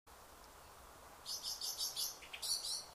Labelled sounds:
Common Blackbird (Turdus merula)
- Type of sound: call
- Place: parque del alamillo, sevilla, andalucía, Spain
- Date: 2015-11-22
- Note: En este parque se ha utilizado principalmente vegetación autóptona y además hay más macizos de matorral de lo acostumbrado en este tipo de lugares. También hay dos lagunas que se han hecho aprovechando el cercano río Guadalquivir. Por todo ésto y por su cercanía fluvial es un lugar con una alta diversidad ornítica